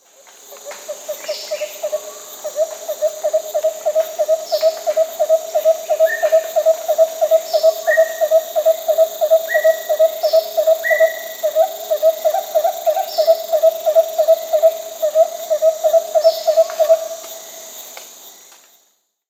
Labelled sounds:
Golden-whiskered Barbet (Psilopogon chrysopogon)
- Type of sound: song
- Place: near Borneo Rainforest Lodge, Danum Valley, Sabah, Malaysia
- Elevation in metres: 180
- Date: 2015-07-22 10:00